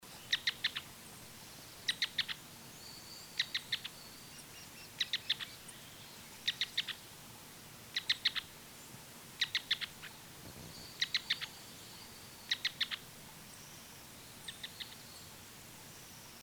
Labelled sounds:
Zimmer's Tapaculo (Scytalopus zimmeri)
- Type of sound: song
- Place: Salta: Finca El Candado, Argentina
- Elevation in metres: 2900
- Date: 2012-11-11 08:15
- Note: Song from top of rock